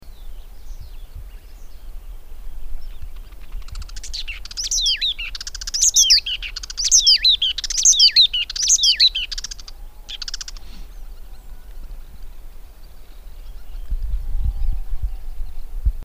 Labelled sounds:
Chubb's Cisticola (Cisticola chubbi)
- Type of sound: song
- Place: Ngo-Ketunjia, Northwest, Cameroon
- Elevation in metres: 2376
- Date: 2012-11-26 07:00
- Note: Duet song, from shrub, open area with Pteridium and shrubs